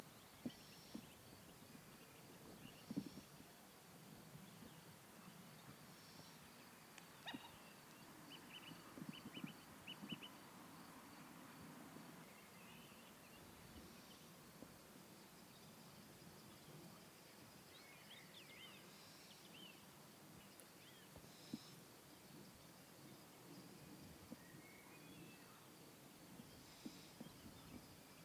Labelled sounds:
Little Owl (Athene noctua)
- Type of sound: alarm call, begging call
- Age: adult, juvenile
- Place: Arrondissement de Cholet (near Beaupréau-en-Mauges), Maine-et-Loire, Pays de la Loire, France
- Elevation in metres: 100
- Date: 2022-06-07 22:10